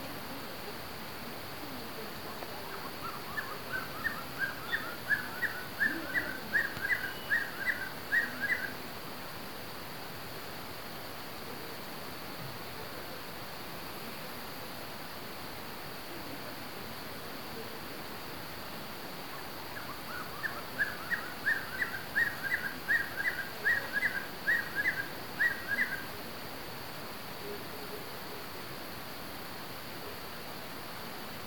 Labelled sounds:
Lyre-tailed Nightjar (Uropsalis lyra)
- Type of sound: song
- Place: Reserva El Bosque, San Isidro Ricaurte, Narino, Colombia
- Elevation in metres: 1900
- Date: 2019-09-17 01:12
- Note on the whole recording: One male calling from a landslide. Several females were around